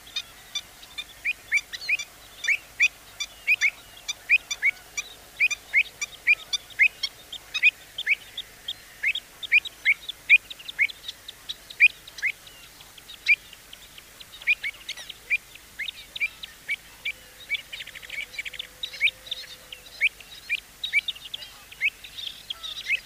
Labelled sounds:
Pied Avocet (Recurvirostra avosetta)